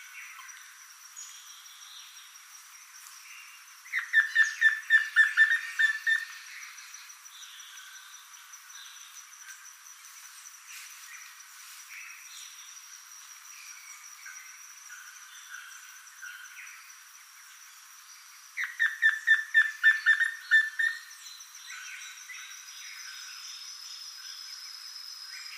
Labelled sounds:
Wing-barred Piprites (Piprites chloris)
- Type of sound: song